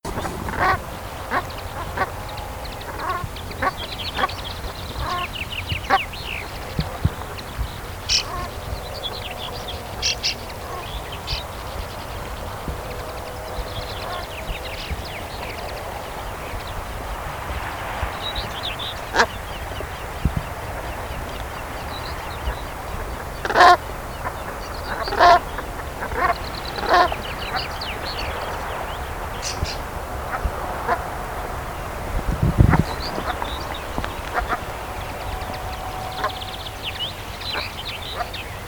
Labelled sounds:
Brant Goose (Branta bernicla)
- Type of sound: flight call
- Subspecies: bernicla
- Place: Gedser Odde, Gedser Point, most southern point of Scandinavia, Denmark
- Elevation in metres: 0
- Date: 2012-05-25 06:32
- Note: Calls from a flock on migration. NB: looks like the entire eastern breeding population area (well all areas outside North America) is missing on XC!